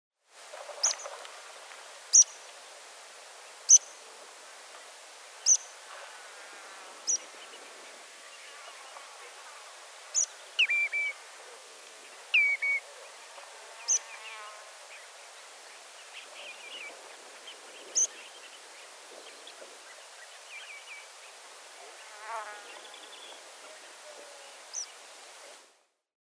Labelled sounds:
Water Pipit (Anthus spinoletta)
- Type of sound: flight call
- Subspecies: coutellii
- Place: Barr al Hikman, Oman
- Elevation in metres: 0
- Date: 2012-11-15 11:45